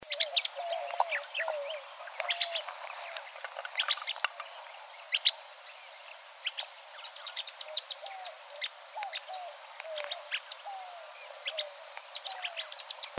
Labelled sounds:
Grey Silky-flycatcher (Ptiliogonys cinereus)
- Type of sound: call
- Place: Oaxaca, Teotitlan de Valle, Mexico
- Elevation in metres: 1750
- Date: 2000-03-16 09:00
- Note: Calls from overflying group above deciduous dry scrubby oak and scrub